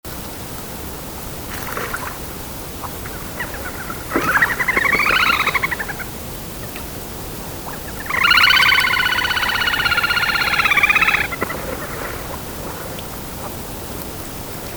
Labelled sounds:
Little Grebe (Tachybaptus ruficollis)
- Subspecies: ruficollis
- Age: adult
- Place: Loch Ruadhainn, Highland, Scotland, United Kingdom
- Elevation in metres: 220
- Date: 2021-03-17 05:26